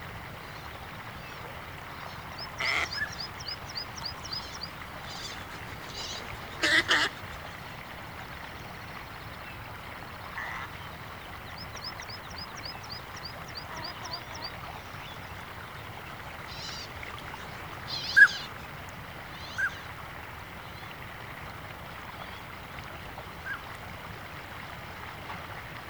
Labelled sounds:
Northern Pintail (Anas acuta)